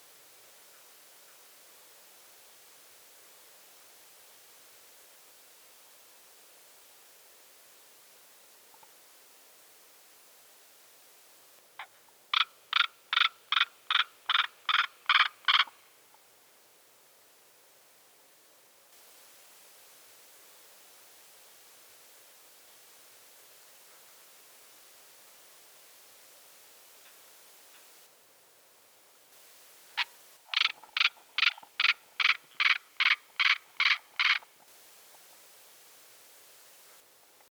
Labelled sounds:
Northern Black Korhaan (Afrotis afraoides)
- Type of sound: song